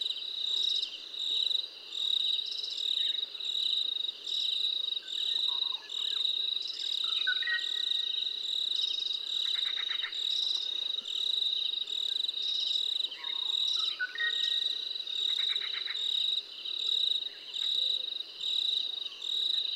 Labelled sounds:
Rufous Treepie (Dendrocitta vagabunda)
- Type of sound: call